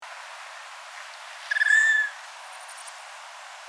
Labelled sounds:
Allen's Hummingbird (Selasphorus sasin)
- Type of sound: dive display
- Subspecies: sedentarius
- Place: Prisoner's Harbor, Santa Cruz Island, Santa Barbara Co., California, United States
- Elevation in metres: 0
- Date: 2009-01-06 13:50